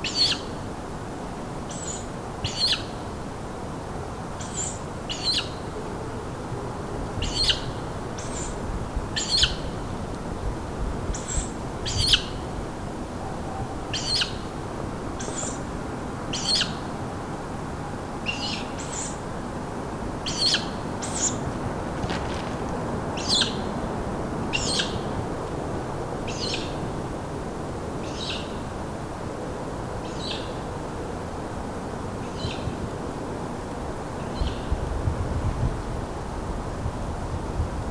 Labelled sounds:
Tawny Owl (Strix aluco)
- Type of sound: begging call